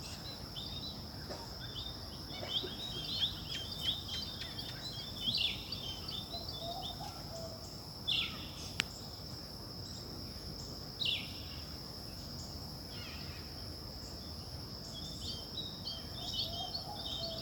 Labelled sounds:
Chestnut-breasted Mannikin (Lonchura castaneothorax)
- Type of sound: call, song
- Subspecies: castaneothorax
- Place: Nightcliff, Darwin Municipality, Northern Territory, Australia
- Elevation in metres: 10
- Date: 2021-11-29 06:08